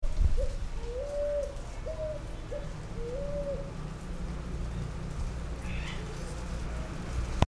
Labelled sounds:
Picazuro Pigeon (Patagioenas picazuro)
- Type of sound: call
- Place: Iporá, State of Goiás, Brazil
- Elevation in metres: 650
- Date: 2011-08-07 17:30
- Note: The call was recorded in urban area